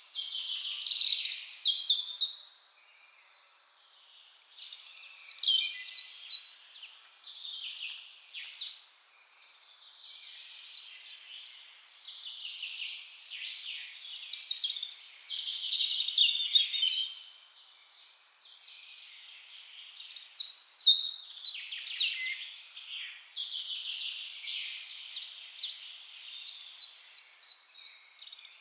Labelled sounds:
Willow Tit (Poecile montanus)
- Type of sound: song